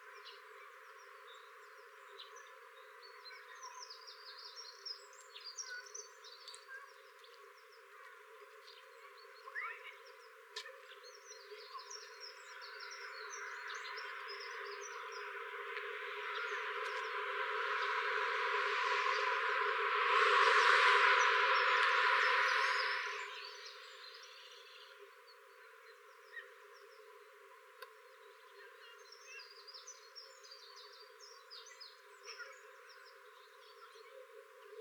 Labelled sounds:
Eurasian Wren (Troglodytes troglodytes)
- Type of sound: song